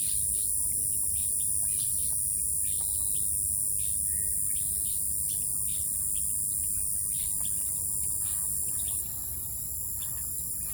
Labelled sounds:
Red-winged Blackbird (Agelaius phoeniceus)